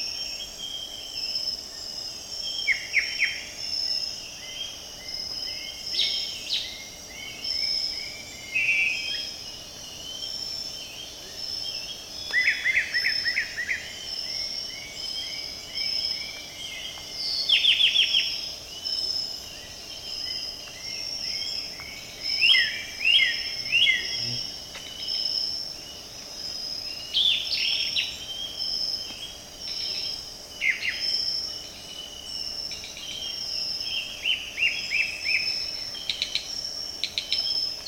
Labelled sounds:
Lawrence's Thrush (Turdus lawrencii)